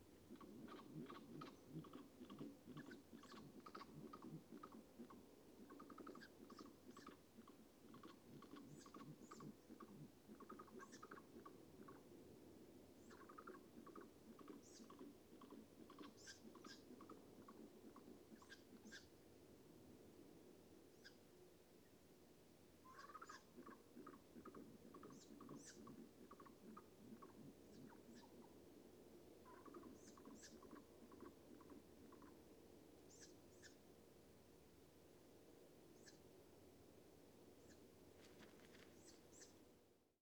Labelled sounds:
Great Grey Owl (Strix nebulosa)
- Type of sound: Contact/begging call between a pair on nest